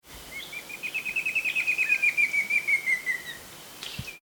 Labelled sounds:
Ivory-billed Woodcreeper (Xiphorhynchus flavigaster)
- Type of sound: song
- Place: Estacion biologica de Chamela, Jalisco, Mexico
- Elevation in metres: 55
- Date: 2011-05-31 11:00
- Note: climbing along a tree trunk; videotaped